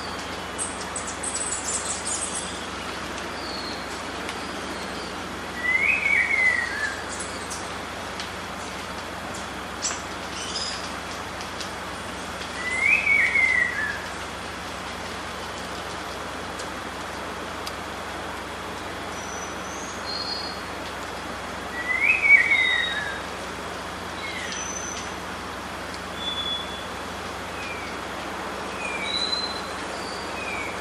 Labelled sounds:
Slate-colored Grosbeak (Saltator grossus)
- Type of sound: song